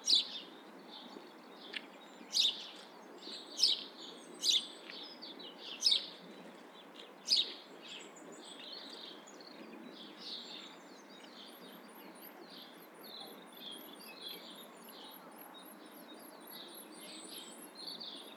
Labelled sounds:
House Sparrow (Passer domesticus)
- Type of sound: call